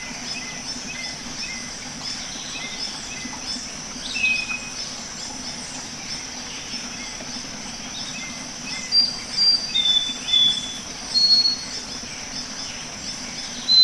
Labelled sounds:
Southern Nightingale-Wren (Microcerculus marginatus)
- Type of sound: song
- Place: Hotel Tinamú Birding Nature Reserve, Colombia
- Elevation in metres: 1000
- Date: 2016-03-31 07:00